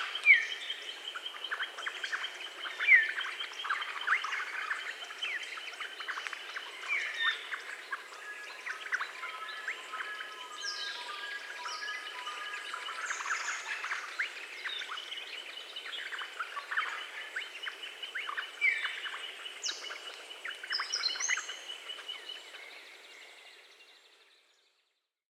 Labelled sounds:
Crimson Rosella (Platycercus elegans)
- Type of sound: call